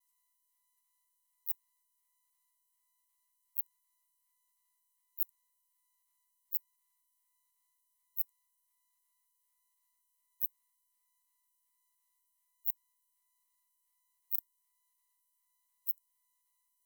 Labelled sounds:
Mediterranean Katydid (Phaneroptera nana)
- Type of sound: calling song, female song
- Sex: female, male
- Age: adult
- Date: 2018-10-21
- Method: studio recording